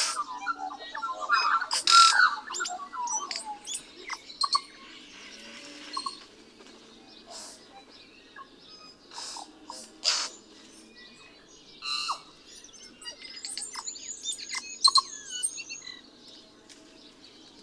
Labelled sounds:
Tui (Prosthemadera novaeseelandiae)
- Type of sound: song